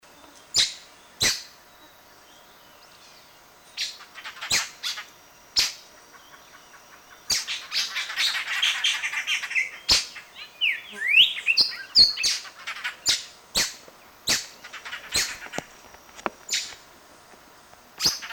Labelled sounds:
Black-headed Saltator (Saltator atriceps)
- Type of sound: call, song
- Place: Cockscomb Basin Jaguar Preserve, Dangriga Prov., Belize
- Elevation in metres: 70
- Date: 1994-03-14
- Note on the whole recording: Natural song duet and calls